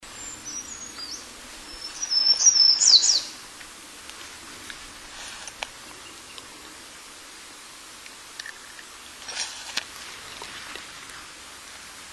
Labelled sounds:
Townsend's Warbler (Setophaga townsendi)
- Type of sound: song
- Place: Sheilds Lake, Sooke Hills, Vancouver Island, British Columbia, Canada
- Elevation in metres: 420
- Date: 2011-06-23 10:00